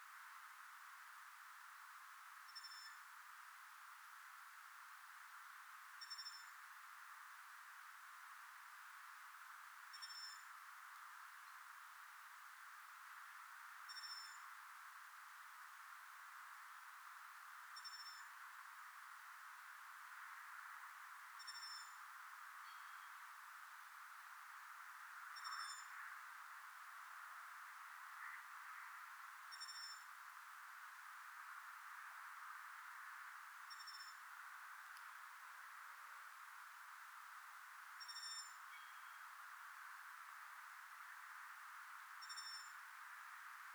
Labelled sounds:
Long-eared Owl (Asio otus)
- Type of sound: begging call